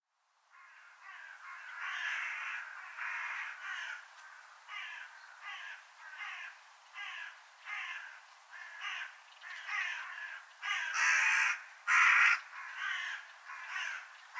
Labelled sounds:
Hooded Crow (Corvus cornix)
- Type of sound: call
- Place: Hällögern; Västerbotten, Sweden
- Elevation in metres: 0
- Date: 2019-09-29 07:00